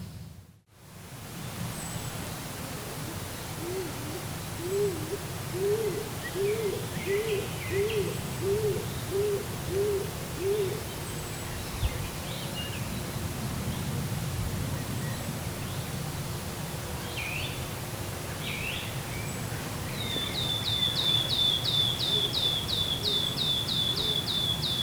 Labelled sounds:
Stock Dove (Columba oenas)
- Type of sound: song